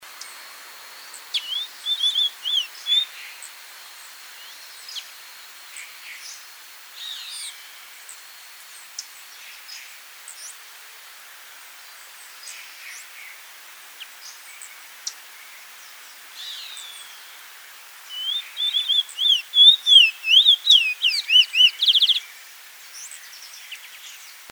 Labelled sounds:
Chestnut-bellied Seed Finch (Sporophila angolensis)
- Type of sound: song
- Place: Ubatuba, SP. Praia Dura, Brazil
- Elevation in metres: 30
- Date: 2015-01-16 08:05
- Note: unseen bird singing in scrub on hillside behind Praia Dura - bird sings regularly here in the morning - seen flying off: small, black